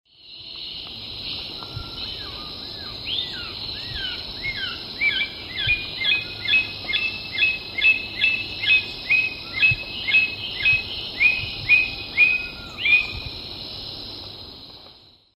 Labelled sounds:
Yellow-billed Nunbird (Monasa flavirostris)
- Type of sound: call
- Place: Napo: El Para, E of Archidona, Ecuador
- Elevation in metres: 750
- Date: 2002-07-23 08:20